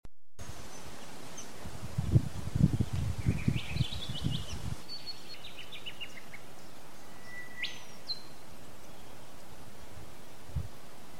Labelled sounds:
Rufous Whistler (Pachycephala rufiventris)
- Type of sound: song
- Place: Hanging Rock Reserve, Victoria, Australia
- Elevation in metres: 700
- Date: 2012-12-10 12:00